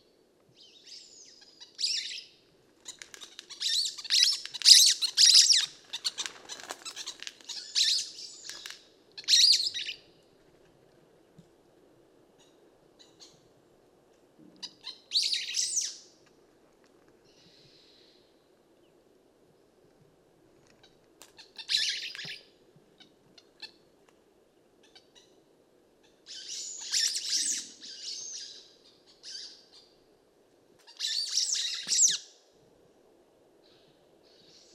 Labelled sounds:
Sulphur-bellied Flycatcher (Myiodynastes luteiventris)
- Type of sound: call